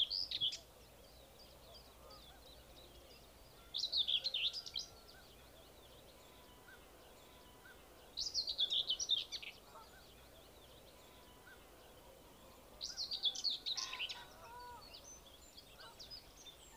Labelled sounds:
Common Whitethroat (Curruca communis)
- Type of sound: song